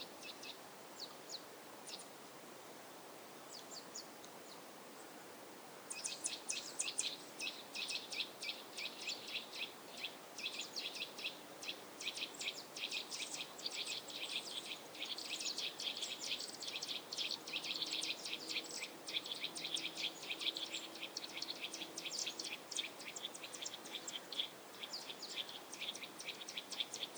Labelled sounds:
Eurasian Nuthatch (Sitta europaea)
- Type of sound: call